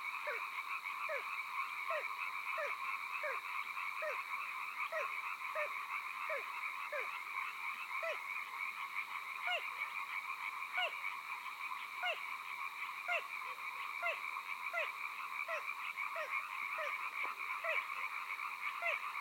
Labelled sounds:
Little Crake (Zapornia parva)
- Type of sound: song